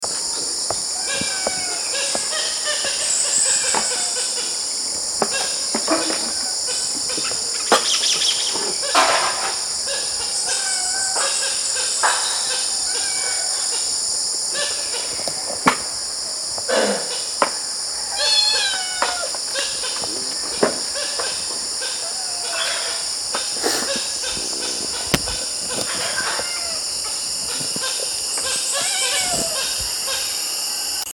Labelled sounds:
Samar Hornbill (Penelopides samarensis)
- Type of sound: call
- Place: Rajah Sikatuna National Park, Bohol, Philippines
- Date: 2001-01-02
- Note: bird calling overhead